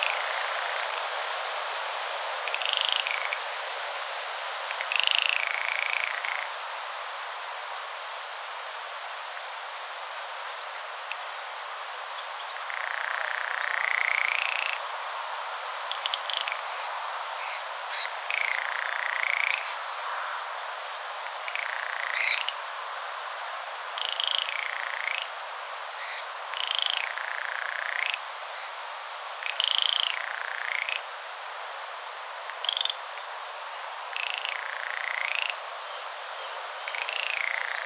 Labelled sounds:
Baillon's Crake (Zapornia pusilla)
- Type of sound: song